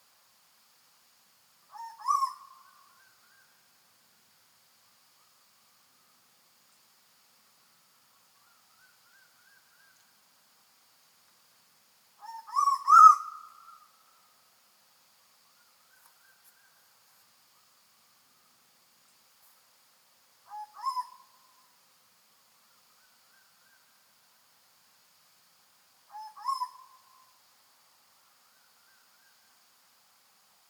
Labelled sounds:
Pacific Koel (Eudynamys orientalis)